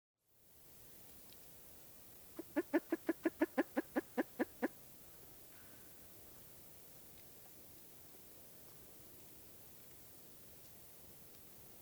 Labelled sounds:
Spruce Grouse (Canachites canadensis)
- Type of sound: call
- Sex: female
- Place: trail off of Little Ollie Road, near Gunflint Trail (near Grand Marais), Cook County, Minnesota, United States
- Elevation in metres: 550
- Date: 2014-10-26 14:17
- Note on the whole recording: she was at standing water on trail through spruce forest, I think she was calling in reaction to my presence but she didn't leave the water despite the fact I was standing very close